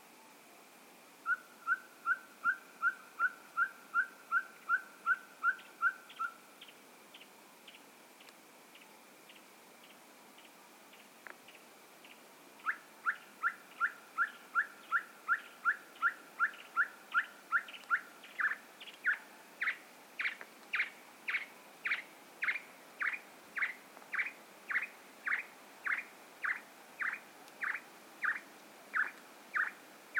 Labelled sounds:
Ferruginous Pygmy Owl (Glaucidium brasilianum)
- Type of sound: call, song
- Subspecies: cactorum
- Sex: female, male
- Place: Cañón Cieneguilla, Alamos, Sonora, Mexico
- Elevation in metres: 550
- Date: 2013-12-14 05:00
- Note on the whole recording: Singing bird responding to whistled imitation, then a second bird starts calling and the two carry on calling/singing together. Natural intervals. Habitat is tropical deciduous forest in a somewhat disturbed cattle ranching area